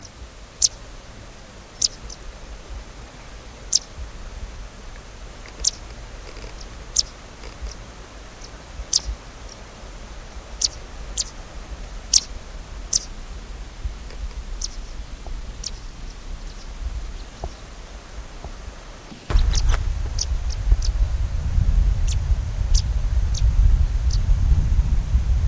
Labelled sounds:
Paddyfield Pipit (Anthus rufulus)
- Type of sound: call
- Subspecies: medius
- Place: Timor Barat, Gunung Mutis, Indonesia
- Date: 1999-04-23
- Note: Previously published on AVoCet as AV4826. Certainty: 100%. ID determined by: not specifically indicated; recordist normally sees birds recorded and indicates if any question; matches previous. GPS: GoogleEarth. Habitat: open grassland